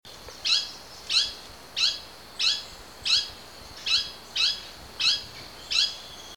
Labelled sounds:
Green Hermit (Phaethornis guy)
- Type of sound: song, lekking song
- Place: Costa Rica Estación Biológica Las Cruces, San Vito de Coto Brus, Puntarenas, Costa Rica
- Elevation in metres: 1100
- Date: 1993-11-26